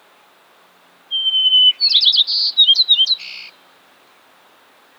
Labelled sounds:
White-crowned Sparrow (Zonotrichia leucophrys)
- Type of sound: song
- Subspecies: oriantha
- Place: Colorado (near Telluride), San Miguel County, Colorado, United States
- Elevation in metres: 2700
- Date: 2017-07-02 10:25